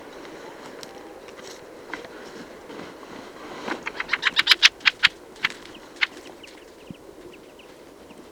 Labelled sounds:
Fieldfare (Turdus pilaris)
- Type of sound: flight call
- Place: Armorique Natural Regional Park (near Ouessant), Finistère, Bretagne, France
- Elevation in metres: 30
- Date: 2018-10-30 09:00